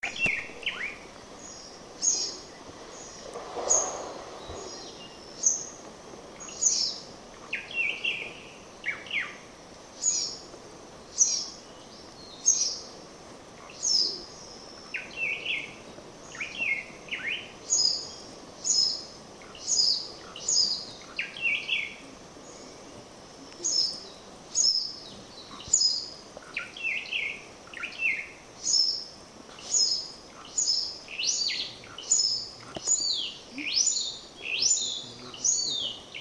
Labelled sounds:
Yellow-bellied Flyrobin (Cryptomicroeca flaviventris)
- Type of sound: song
- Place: Parc Provincial de La Riviere bleue, New Caledonia, France
- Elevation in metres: 550
- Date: 2016-10-22 11:00
- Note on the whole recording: This song was loud and quite unlike any Microeca, I think there were two birds interacting with the presumed male singing loudly. Odd how the bird looks so like an Australasian robin as well. I also wish you had New Caledonia as a separate political entity and not just as France!